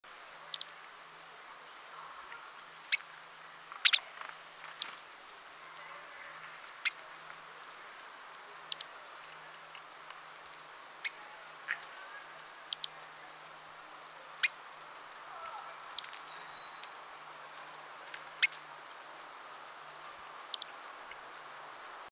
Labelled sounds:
Dark-eyed Junco (Junco hyemalis)
- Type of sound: call
- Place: Mariposa Grove, Yosemite National Park, Mariposa, California, United States
- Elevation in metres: 2000
- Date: 2015-05-20 15:49